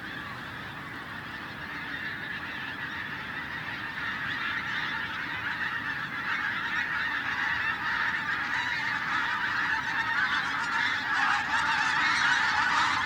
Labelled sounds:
Pink-footed Goose (Anser brachyrhynchus)
- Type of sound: flight call